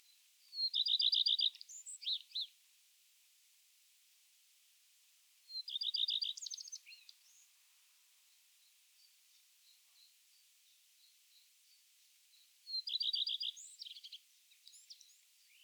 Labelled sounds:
Common Redstart (Phoenicurus phoenicurus)
- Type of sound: song
- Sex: male
- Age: adult
- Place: Stolowe Mts. National Park (near Kudowa-Zdrój), Kłodzko County, Lower Silesian Voivodeship, Poland
- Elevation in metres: 750
- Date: 2020-05-03 17:00